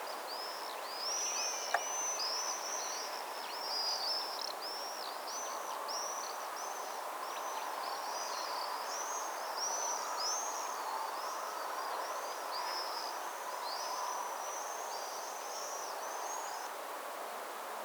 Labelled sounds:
Common Swift (Apus apus)
- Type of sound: call